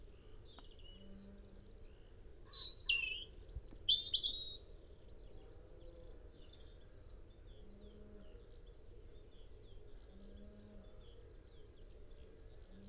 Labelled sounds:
European Robin (Erithacus rubecula)
- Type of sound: song
- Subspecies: melophilus
- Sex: male
- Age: adult
- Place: Ryedale District (near Helperthorpe), North Yorkshire, England, United Kingdom
- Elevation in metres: 80
- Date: 2022-03-25 06:22